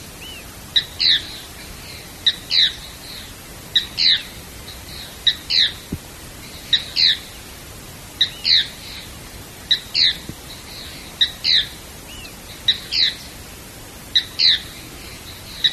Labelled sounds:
White-browed Tapaculo (Scytalopus superciliaris)
- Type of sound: song